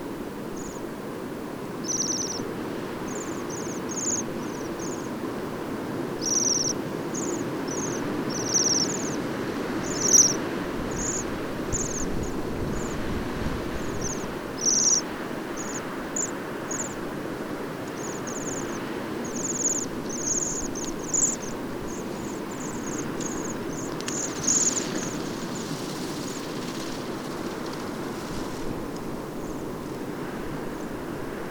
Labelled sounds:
Bohemian Waxwing (Bombycilla garrulus)
- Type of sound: call